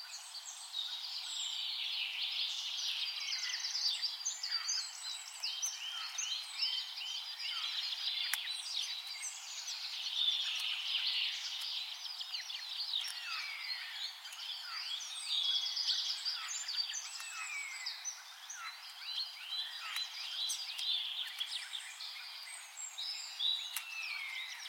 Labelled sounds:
Eurasian Jay (Garrulus glandarius)